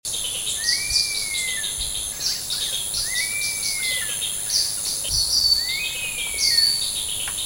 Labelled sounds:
Philippine Serpent Eagle (Spilornis holospilus)
- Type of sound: call
- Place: Camiguin Sur, Philippines
- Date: 2007-01-11
- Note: bird calling overhead